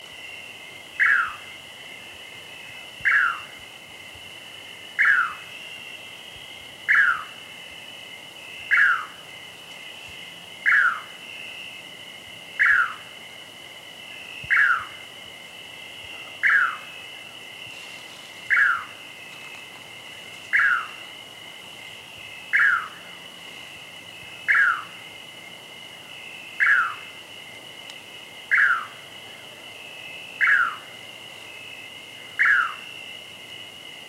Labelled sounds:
Eared Poorwill (Nyctiphrynus mcleodii)
- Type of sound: song
- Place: Volcán del Fuego, Jalisco, Mexico
- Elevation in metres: 1200
- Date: 2002-03-25 20:00
- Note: ID certainty 100%. (Archiv. tape 142 side A track 2 seq. A)